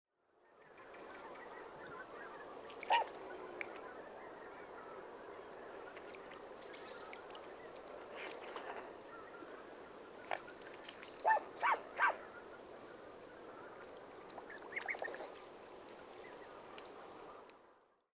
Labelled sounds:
Mute Swan (Cygnus olor)
- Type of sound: call
- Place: Tjalleberd, Heerenveen, Friesland, Netherlands
- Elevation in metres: 0
- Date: 2016-01-09 11:00
- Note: Parrent feeding with two young birds